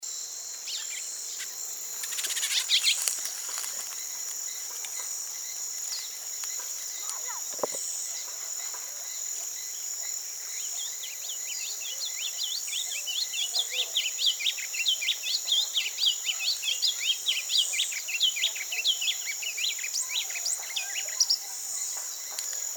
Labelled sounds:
Caqueta Seedeater (Sporophila murallae)
- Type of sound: call, song
- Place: Oran, Loreto, Peru
- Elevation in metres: 120
- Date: 2012-07-26 15:30